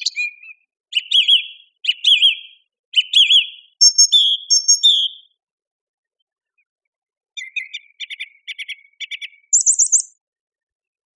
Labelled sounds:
Song Thrush (Turdus philomelos)
- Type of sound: song